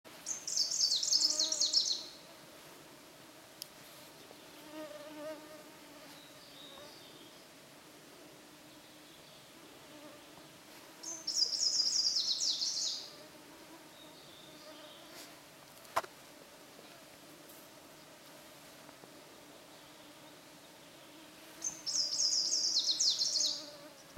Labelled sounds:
Greenish Warbler (Phylloscopus trochiloides)
- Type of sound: song
- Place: Kaduyskiy rayon, Vologodskaya oblast', Russian Federation
- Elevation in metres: 100
- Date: 2017-06-17 13:30